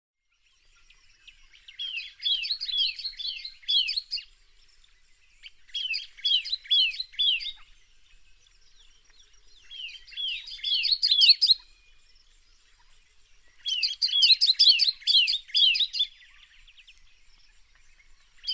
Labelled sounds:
Red-winged Grey Warbler (Drymocichla incana)
- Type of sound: song
- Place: Murchison falls National Park, Uganda
- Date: 2022-06-16 08:00